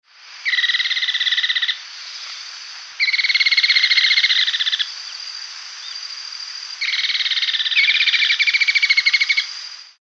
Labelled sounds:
Rusty-backed Antwren (Formicivora rufa)
- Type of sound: song
- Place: Yaguarete Forest, Paraguay
- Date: 2000-08-09